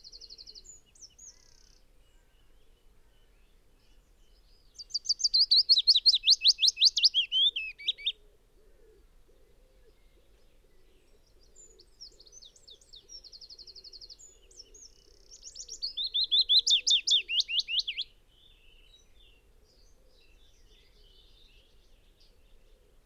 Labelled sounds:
Willow Warbler (Phylloscopus trochilus)
- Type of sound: song